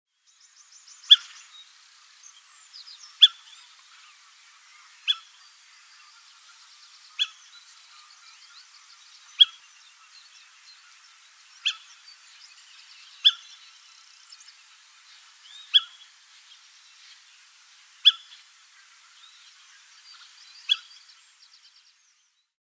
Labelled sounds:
Little Owl (Athene noctua)
- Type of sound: call
- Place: Laarne, East Flanders, Flemish Region, Belgium
- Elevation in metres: 10
- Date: 2007-04-13 18:00
- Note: Kalkense Meersen Langendonk